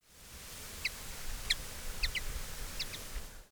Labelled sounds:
Common Linnet (Linaria cannabina)
- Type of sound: flight call
- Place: Trizac, Cantal, Auvergne-Rhône-Alpes, France
- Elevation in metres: 1100
- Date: 2017-10-16 08:30